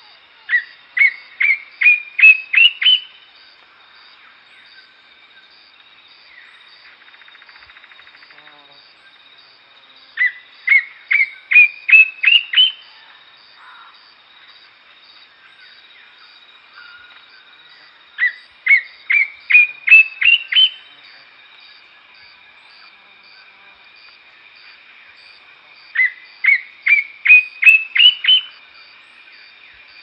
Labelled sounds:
Black Antbird (Cercomacroides serva)